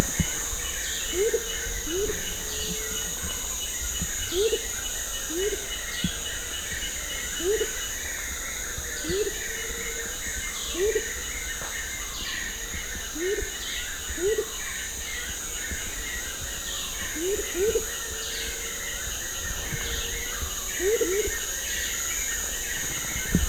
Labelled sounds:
Amazonian Motmot (Momotus momota)
- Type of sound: song
- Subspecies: microstephanus
- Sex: female, male
- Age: adult
- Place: Quebrada Upaquihua (Tarapoto) San Martin, Peru
- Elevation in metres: 420
- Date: 2022-11-08 06:30